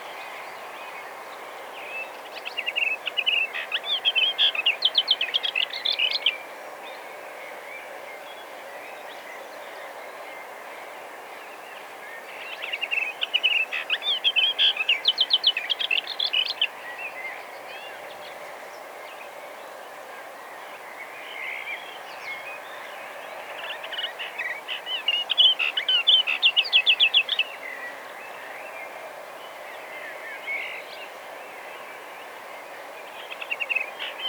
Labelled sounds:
Booted Warbler (Iduna caligata)
- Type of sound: song